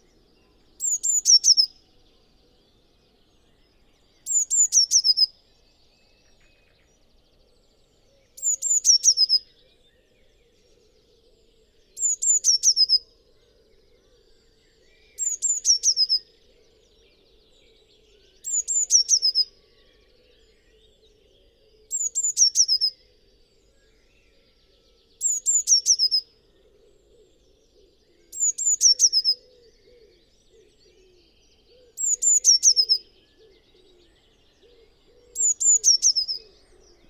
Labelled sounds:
Eurasian Blue Tit (Cyanistes caeruleus)
- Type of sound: call